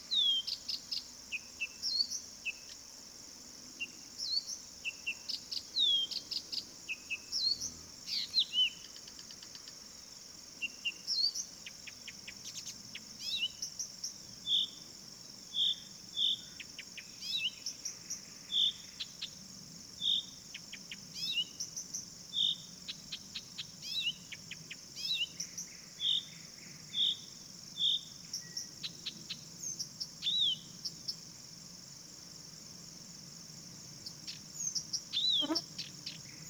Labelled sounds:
Blyth's Reed Warbler (Acrocephalus dumetorum)
- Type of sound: song